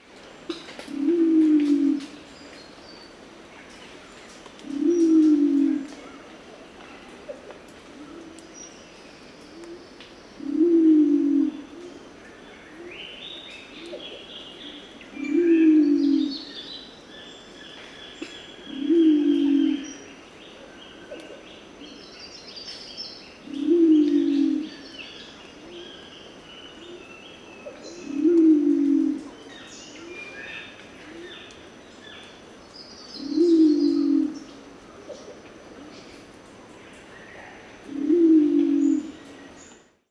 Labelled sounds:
Torresian Imperial Pigeon (Ducula spilorrhoa)
- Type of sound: song
- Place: Daintree National Park (near Kimberley), Queensland, Australia
- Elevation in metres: 160
- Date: 2013-11-02 08:30